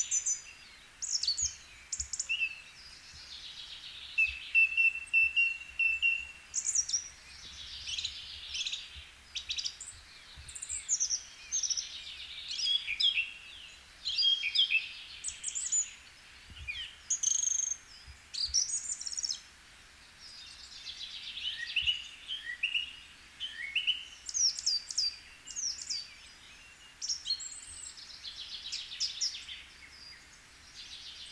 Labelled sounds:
Song Thrush (Turdus philomelos)
- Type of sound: song